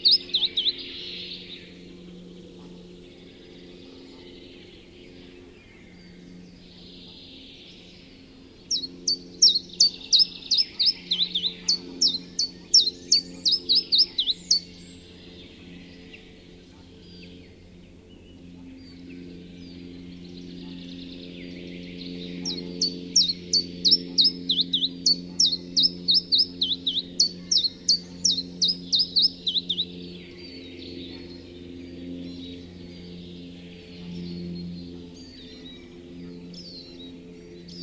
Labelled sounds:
Common Chiffchaff (Phylloscopus collybita)
- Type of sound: song